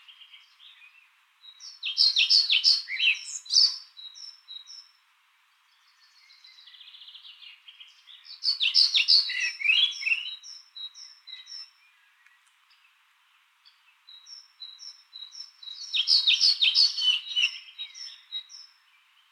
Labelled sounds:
European Pied Flycatcher (Ficedula hypoleuca)